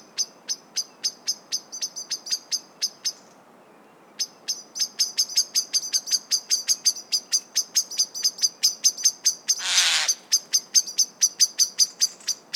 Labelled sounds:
Common Blackbird (Turdus merula)